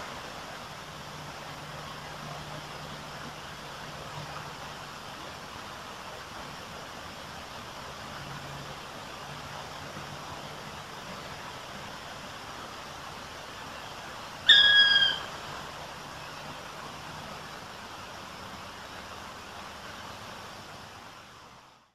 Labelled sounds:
Black Woodpecker (Dryocopus martius)